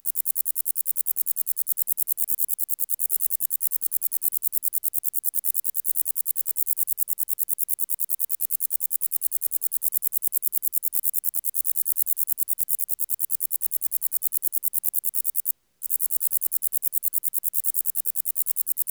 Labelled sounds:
Croatian Meadow Bush-cricket (Bicolorana kraussi)
- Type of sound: calling song